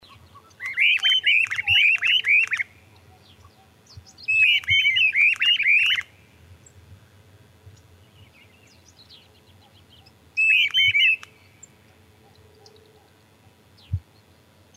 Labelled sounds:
Streamer-tailed Tyrant (Gubernetes yetapa)
- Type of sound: duet, song
- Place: Córrego Bebedouro, Patrocínio, Minas Gerais state, Brazil
- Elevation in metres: 1000
- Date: 2022-09-07 08:00